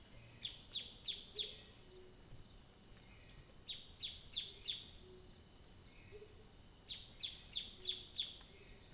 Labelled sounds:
Streak-capped Treehunter (Thripadectes virgaticeps)
- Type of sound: call
- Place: Bitaco, Valle, Colombia
- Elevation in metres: 1800
- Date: 2013-03-08 08:00
- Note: The bird was recorded near a road in Bitaco, Valle del Cauca